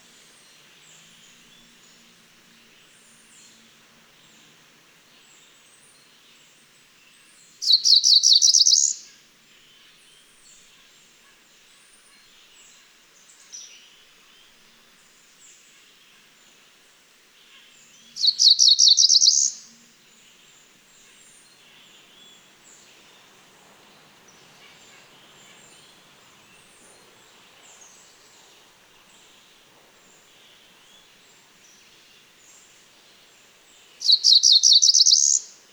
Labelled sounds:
Cerulean Warbler (Setophaga cerulea)
- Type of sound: song